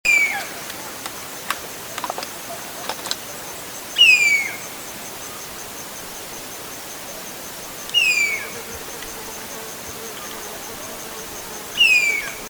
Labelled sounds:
Crane Hawk (Geranospiza caerulescens)
- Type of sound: call
- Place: Mateiros, Tocantins, Brazil
- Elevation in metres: 420
- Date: 2016-04-03 16:29